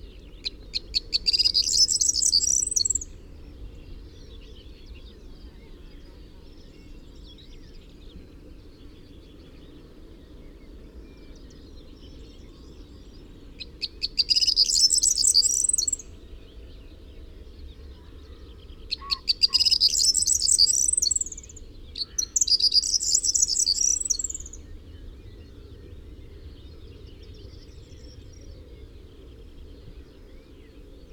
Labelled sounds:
Corn Bunting (Emberiza calandra)
- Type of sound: song